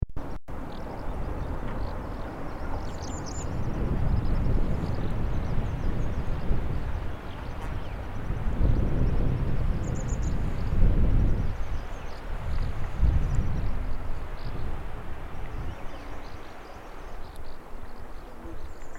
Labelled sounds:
Nepal House Martin (Delichon nipalense)
- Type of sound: call, flight call
- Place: Bhulkan, Chamoli, Uttarakhand, India
- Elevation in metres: 2900
- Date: 2015-05-06 10:30